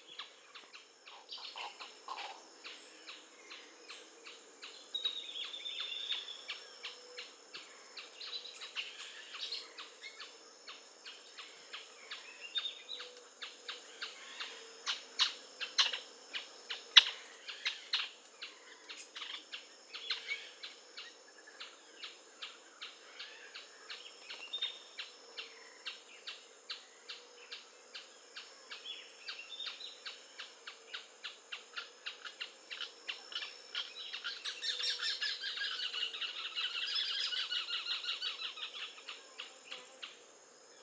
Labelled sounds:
Plain Softtail (Thripophaga fusciceps)